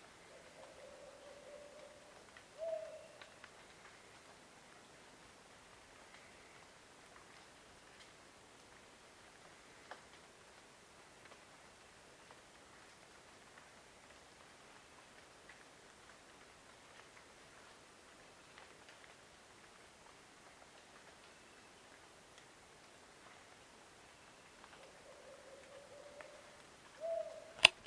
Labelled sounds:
Rufous-banded Owl (Strix albitarsis)
- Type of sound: song